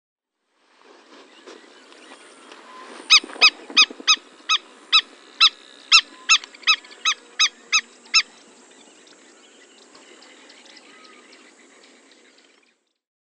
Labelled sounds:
African Wattled Lapwing (Vanellus senegallus)
- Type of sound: call
- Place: Mahango Game reserve, Namibia
- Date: 2016-11-21 7:00